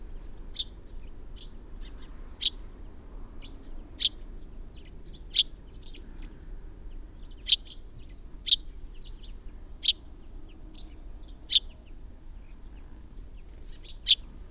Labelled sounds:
Eurasian Tree Sparrow (Passer montanus)
- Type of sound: call
- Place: Ryedale District (near West Lutton), North Yorkshire, England, United Kingdom
- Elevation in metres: 90
- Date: 2014-01-16 08:02